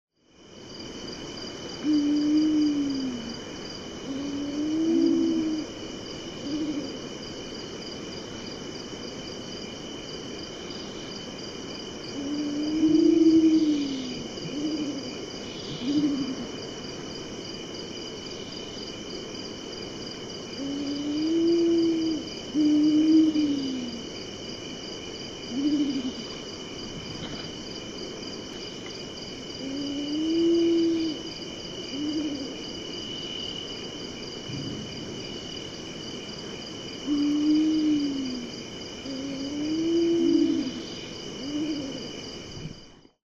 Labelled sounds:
Arabian Eagle-Owl (Bubo milesi)
- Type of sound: duet, song
- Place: Khasur, Dhofar Governorate, Oman
- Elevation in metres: 260
- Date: 2023-01-25 19:30
- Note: Two birds. Arabian Eagle Owl